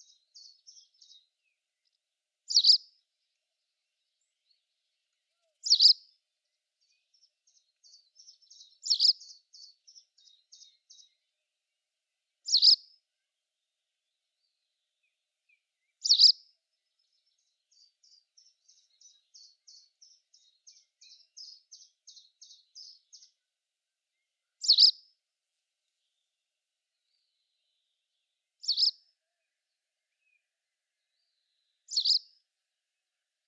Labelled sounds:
White Wagtail (Motacilla alba)
- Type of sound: call